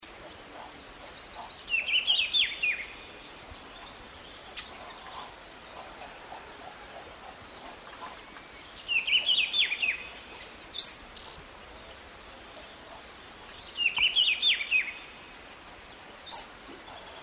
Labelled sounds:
Rufous-browed Peppershrike (Cyclarhis gujanensis)
- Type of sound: song
- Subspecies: virenticeps
- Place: El Airo, Espindola, Loja, Ecuador
- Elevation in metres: 1800
- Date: 2013-01-10 13:00